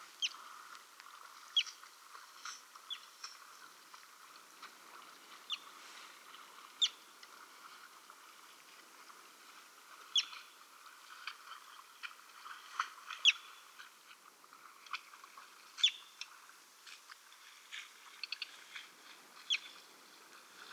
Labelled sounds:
Arctic Tern (Sterna paradisaea)
- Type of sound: call
- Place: Allaikhovsky District, Sakha Republic, Russian Federation
- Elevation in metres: 10
- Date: 2017-07-08 16:30